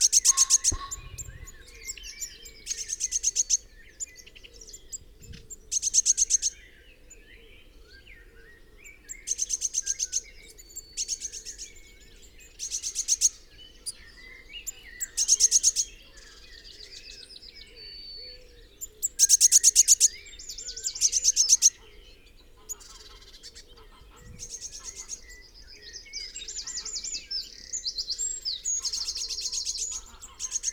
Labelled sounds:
Eurasian Blue Tit (Cyanistes caeruleus)
- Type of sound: call
- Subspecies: obscurus
- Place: Ryedale District (near West Lutton), North Yorkshire, England, United Kingdom
- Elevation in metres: 100
- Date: 2018-05-06 05:25